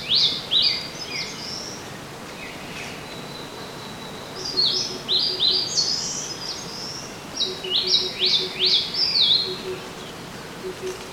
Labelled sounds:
Eastern Crowned Warbler (Phylloscopus coronatus)
- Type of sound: song